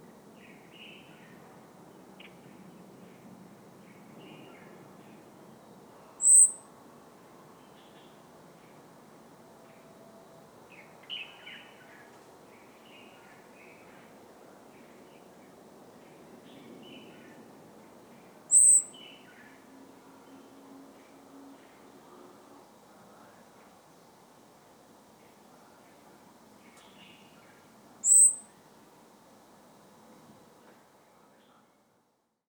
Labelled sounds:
Grey-backed Thrush (Turdus hortulorum)
- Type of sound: call